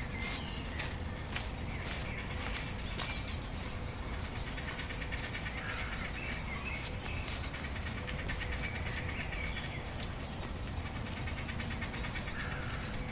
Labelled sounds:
Grey Heron (Ardea cinerea)